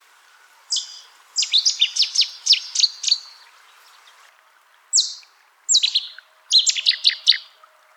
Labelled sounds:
Cetti's Warbler (Cettia cetti)
- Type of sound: song
- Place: Padule di Scarlino, Grosseto, Italy
- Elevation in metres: 0
- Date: 2008-04-12 19:30